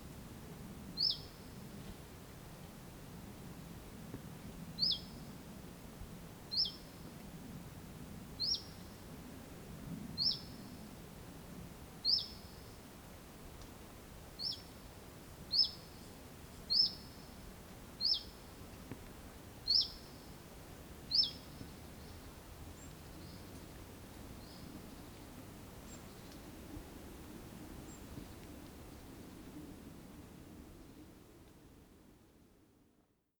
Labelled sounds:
Common Chiffchaff (Phylloscopus collybita)